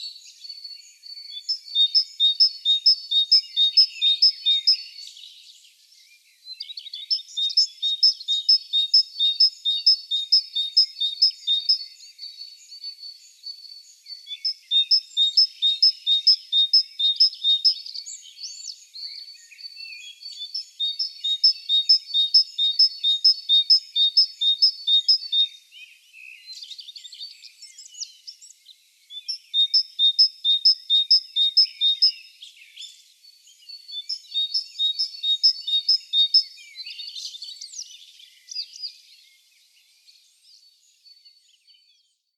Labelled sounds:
Great Tit (Parus major)
- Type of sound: song